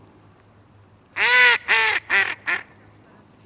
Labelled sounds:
Mallard (Anas platyrhynchos)
- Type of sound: call
- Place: Powderhorn Park, Minneapolis, Hennepin, Minnesota, United States
- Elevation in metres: 250
- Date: 2010-09-14 13:53